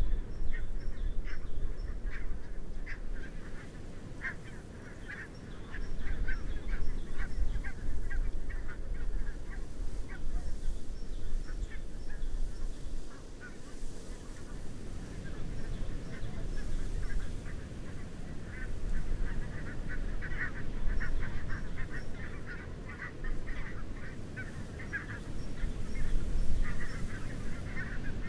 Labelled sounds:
Barnacle Goose (Branta leucopsis)